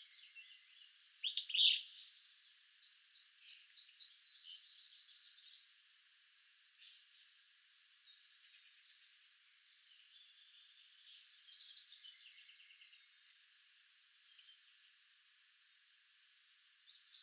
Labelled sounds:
Willow Flycatcher (Empidonax traillii)
- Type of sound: song